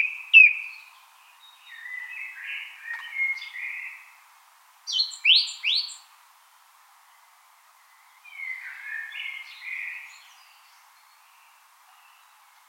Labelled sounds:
Song Thrush (Turdus philomelos)
- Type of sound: song